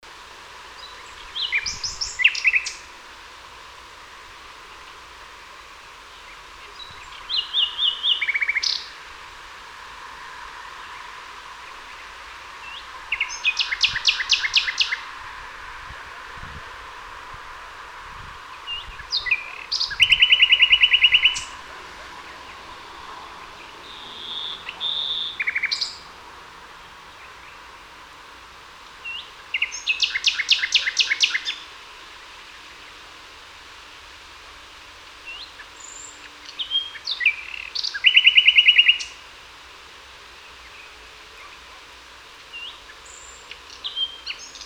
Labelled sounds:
Common Nightingale (Luscinia megarhynchos)
- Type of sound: song
- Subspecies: megarhynchos
- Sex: male
- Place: Żyrzyn, Puławy County, Lublin Voivodeship, Poland
- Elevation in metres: 180
- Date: 2012-05-16 6:50
- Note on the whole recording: One from most Eastern I have recorded